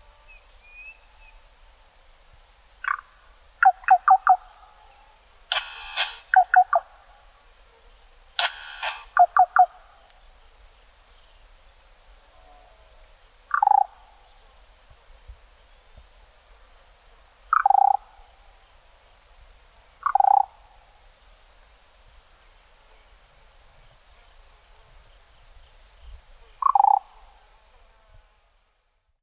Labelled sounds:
Slate-colored Boubou (Laniarius funebris)